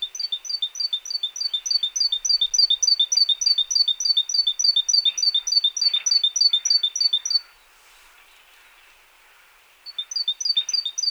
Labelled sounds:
Great Tit (Parus major)
- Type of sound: song